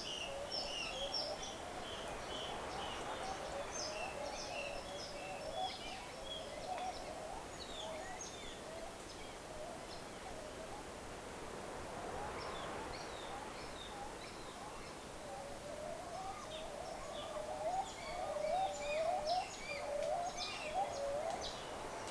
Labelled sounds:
Grey-faced Petrel (Pterodroma gouldi)
- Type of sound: flight call